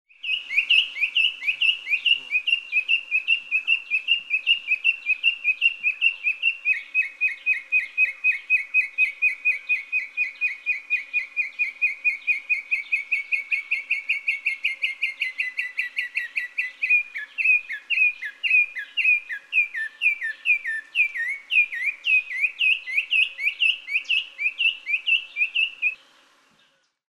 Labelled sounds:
Miombo Scrub Robin (Cercotrichas barbata)
- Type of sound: song
- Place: Kasanka National Park, Northern Province, Zambia
- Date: 2016-09-23 06:30